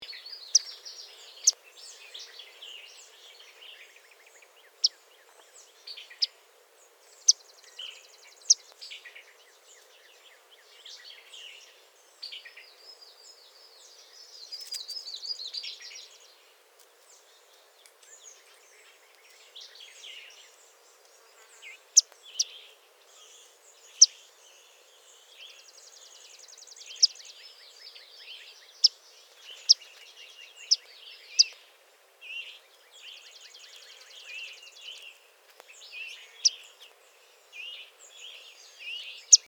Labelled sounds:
Yellow-throated Warbler (Setophaga dominica)
- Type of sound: call
- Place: near Rocksprings, Edwards Co., Texas, United States
- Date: 2009-05-29 16:00